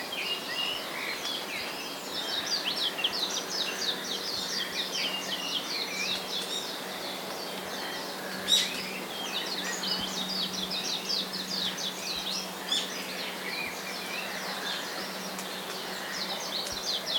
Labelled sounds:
Warbling White-eye (Zosterops japonicus)
- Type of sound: song
- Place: Gunsan, Jeollabuk-do, South Korea
- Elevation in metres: 20
- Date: 2021-06-12 05:08